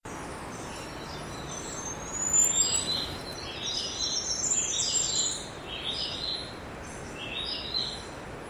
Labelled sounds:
Barred Fruiteater (Pipreola arcuata)
- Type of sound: song
- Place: La Mucuy, Sierra Nevada NP, Merida, Venezuela
- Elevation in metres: 1700
- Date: 2008-04-01 00:00